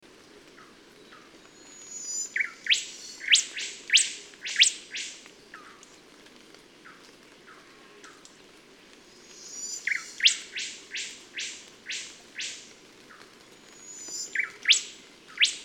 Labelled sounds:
Regent Whistler (Pachycephala schlegelii)
- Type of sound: song
- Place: Arfak Mountains, Vogelkop, Papua, Indonesia
- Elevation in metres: 1400
- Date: 2014-12-25 06:09